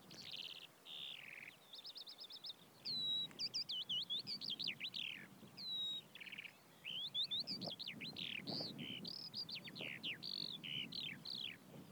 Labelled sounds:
Calandra Lark (Melanocorypha calandra)
- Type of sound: song
- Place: Bessaparski Hills, Pazardzhik, Bulgaria
- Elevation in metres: 380
- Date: 2022-05-14 08:25